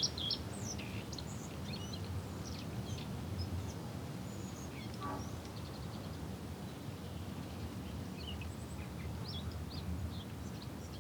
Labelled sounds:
Common Redstart (Phoenicurus phoenicurus)
- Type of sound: song